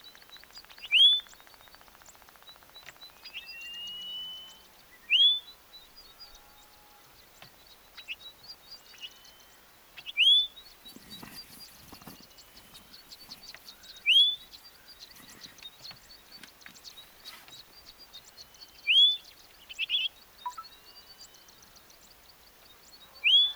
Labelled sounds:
Cape Longclaw (Macronyx capensis)
- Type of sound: call